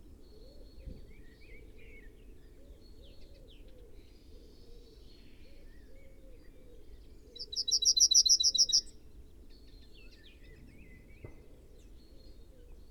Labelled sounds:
Yellowhammer (Emberiza citrinella)
- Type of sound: song